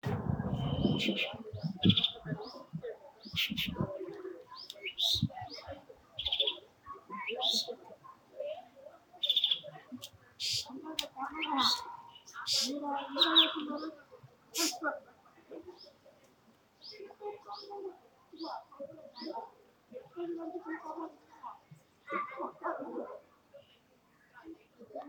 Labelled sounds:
Ashy Drongo (Dicrurus leucophaeus)
- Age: adult
- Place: Tirupati, Chittoor, Andhra Pradesh, India
- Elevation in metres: 220
- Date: 2020-02-16 09:30
- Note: A pair making these sounds while feeding on the Bombax ceiba flowers at around noon time